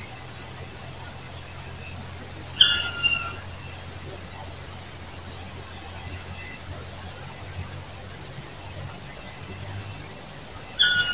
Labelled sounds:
Black Woodpecker (Dryocopus martius)